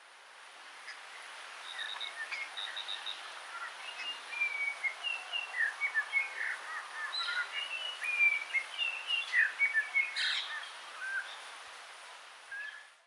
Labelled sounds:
White-crowned Robin-Chat (Cossypha albicapillus)
- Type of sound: song
- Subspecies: albicapillus
- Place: Le Firdou, Kolda, Casamance, Senegal
- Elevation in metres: 10
- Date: 2017-05-16 19:15